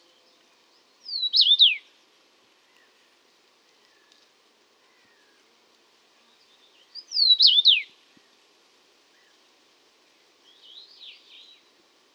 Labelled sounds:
Common Rosefinch (Carpodacus erythrinus)
- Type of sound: song
- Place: Tähtvere Parish, Tartu maakond, Estonia
- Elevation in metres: 30
- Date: 2020-07-06 21:00